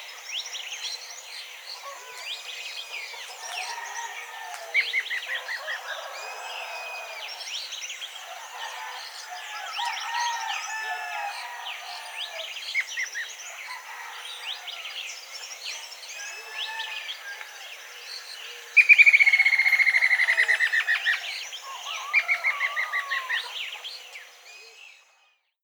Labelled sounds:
Straight-billed Woodcreeper (Dendroplex picus)
- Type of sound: song